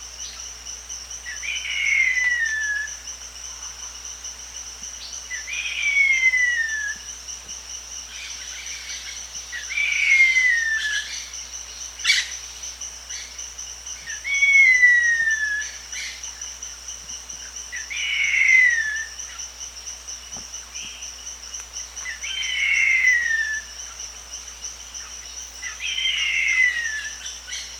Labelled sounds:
Cinnamon Attila (Attila cinnamomeus)
- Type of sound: call